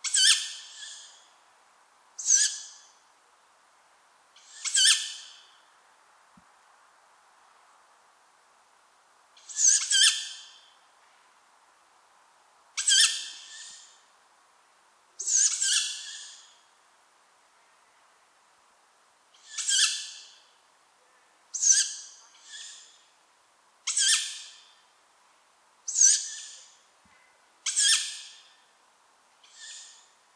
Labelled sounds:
Tawny Owl (Strix aluco)
- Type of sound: begging call